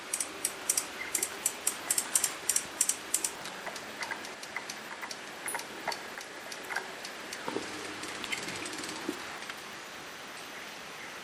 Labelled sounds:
Fork-tailed Woodnymph (Thalurania furcata)
- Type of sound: alarm call, flight call
- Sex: female
- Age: adult
- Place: Taquaral de Goiás, Taquaral de Goiás, Goiás, Brazil
- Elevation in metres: 750
- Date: 2022-05-20 9:43